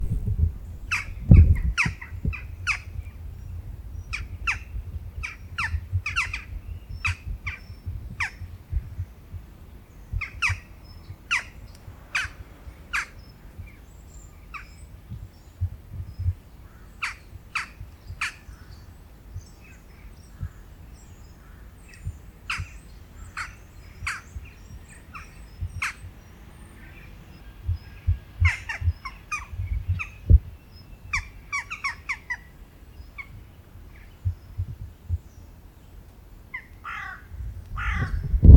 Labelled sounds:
Western Jackdaw (Coloeus monedula)
- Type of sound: call
- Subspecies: spermologus
- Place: Haren, Groningen, Groningen, Netherlands
- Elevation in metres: 0
- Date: 2021-10-06 15:30